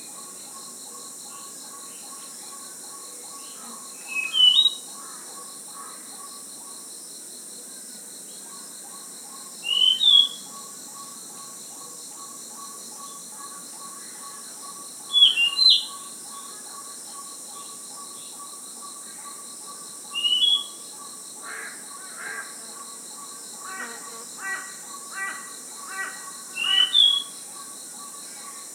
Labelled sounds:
Ryukyu Flycatcher (Ficedula owstoni)
- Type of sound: song